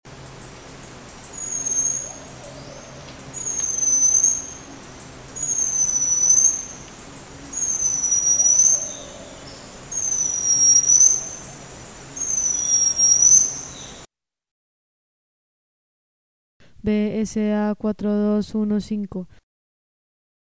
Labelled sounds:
Andean Laniisoma (Laniisoma buckleyi)
- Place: Territorio Kofán, Cuenca alta de los ríos Rumiyaco y Ranchería-Maloca Taita Querubín, Colombia
- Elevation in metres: 800
- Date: 1998-01-09